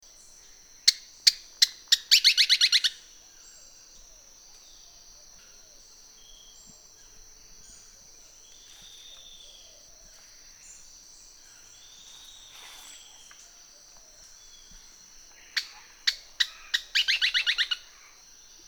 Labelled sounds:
Black-and-white Tody-Flycatcher (Poecilotriccus capitalis)
- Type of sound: song
- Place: Wildsumaco, 5km NW Guagua Sumaco, Napo, Ecuador
- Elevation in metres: 1300
- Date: 2011-01-27 09:20